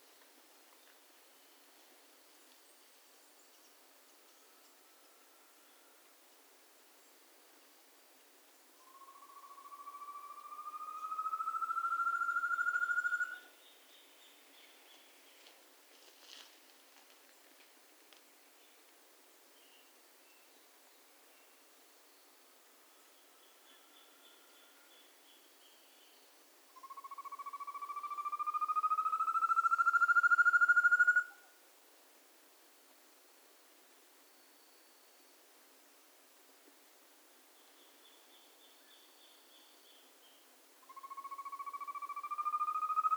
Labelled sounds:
Rufous-tailed Antthrush (Chamaeza ruficauda)
- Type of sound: song